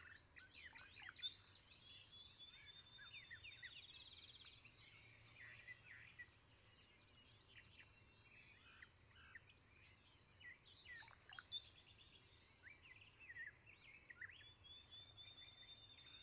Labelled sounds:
Blackpoll Warbler (Setophaga striata)